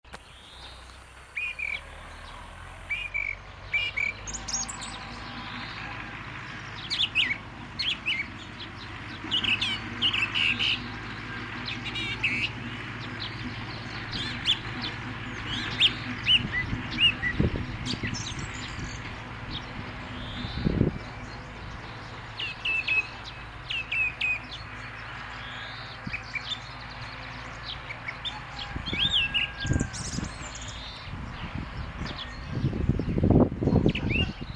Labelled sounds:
Song Thrush (Turdus philomelos)
- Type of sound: song
- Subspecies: philomelos
- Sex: male
- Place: Toky, Pidvolochys'kyi district, Ternopil's'ka oblast, Ukraine
- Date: 2017-03-23 09:30